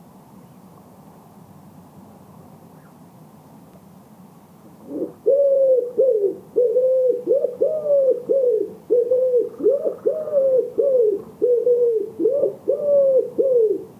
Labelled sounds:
Common Wood Pigeon (Columba palumbus)
- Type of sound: song
- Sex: male
- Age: adult
- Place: Ida Gerhard, Netherlands
- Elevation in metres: 10
- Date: 2022-06-11 06:37